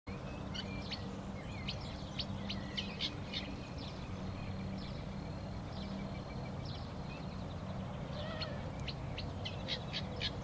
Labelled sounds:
African Reed Warbler (Acrocephalus baeticatus)
- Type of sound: song
- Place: parque del alamillo, sevilla, andalucía, Spain
- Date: 2015-05-13